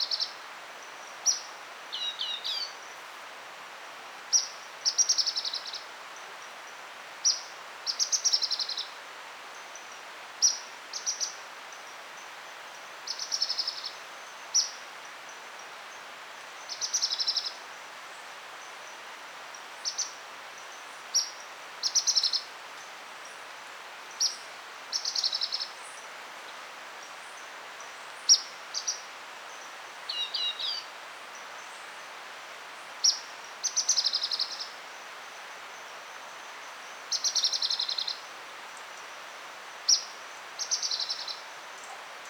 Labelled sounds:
Orange-bellied Euphonia (Euphonia xanthogaster)
- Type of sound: call